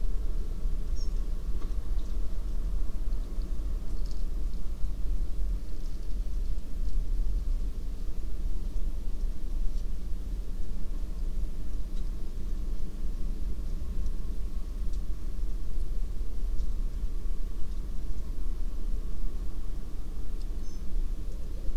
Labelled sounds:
Spotted Flycatcher (Muscicapa striata)
- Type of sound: nocturnal flight call
- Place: Rosslare Harbour, Wexford, County Wexford, Ireland
- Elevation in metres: 20
- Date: 2022-08-21 01:30